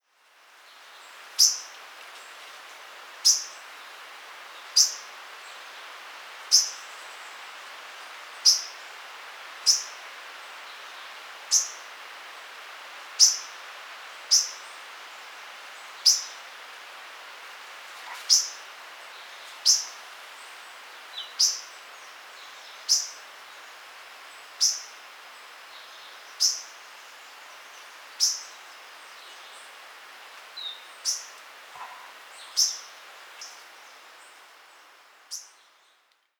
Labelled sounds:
Sulawesi Bush Warbler (Locustella castanea)
- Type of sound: call
- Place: Gunung Mahawu, Minahasa, North Sulawesi, Indonesia
- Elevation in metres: 1300
- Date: 2023-07-30 14:40